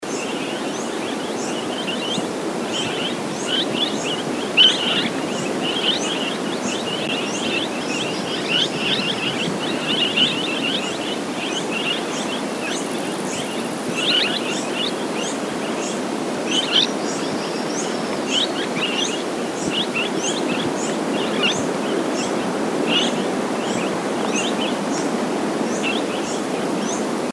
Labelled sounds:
Barred Parakeet (Bolborhynchus lineola)
- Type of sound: flight call
- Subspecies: tigrinus
- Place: Zamora-Chinchipe: Reserva Tapichalaca, Ecuador
- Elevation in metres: 2640
- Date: 2023-11-01 06:00